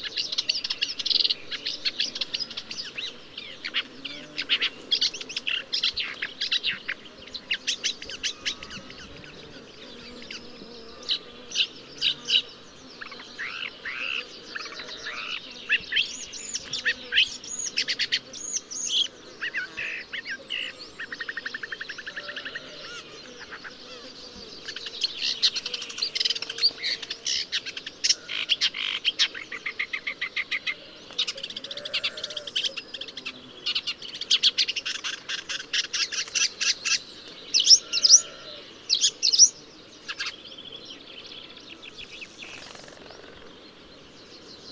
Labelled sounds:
Woodchat Shrike (Lanius senator)
- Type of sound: song